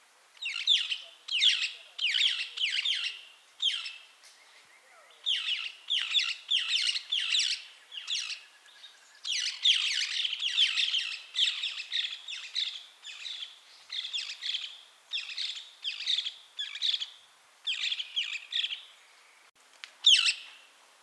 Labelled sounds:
Boat-billed Flycatcher (Megarynchus pitangua)